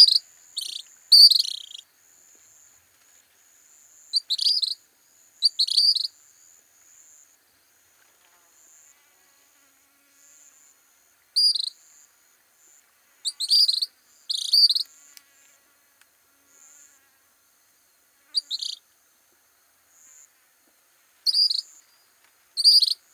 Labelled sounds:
Grey Kingbird (Tyrannus dominicensis)
- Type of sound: call